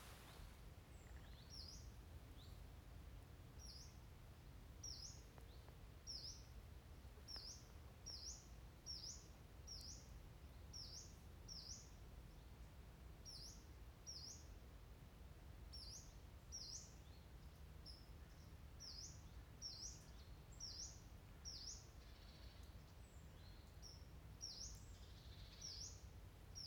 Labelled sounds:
Yellow-browed Warbler (Phylloscopus inornatus)
- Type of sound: call